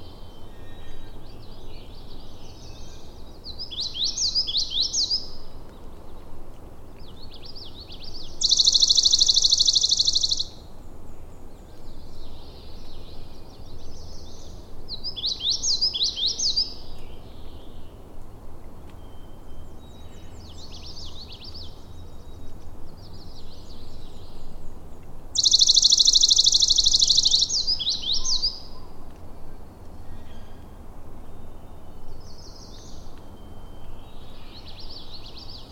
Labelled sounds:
Swamp Sparrow (Melospiza georgiana)
- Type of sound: song